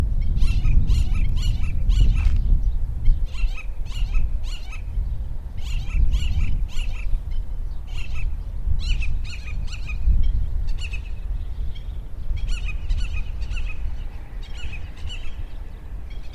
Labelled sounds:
White-tailed Lapwing (Vanellus leucurus)
- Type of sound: alarm call
- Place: Al Mafraq Water Treatment Plant (near Abu Dhabi), Abu Dhabi, United Arab Emirates
- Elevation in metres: 30
- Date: 2014-06-10 17:30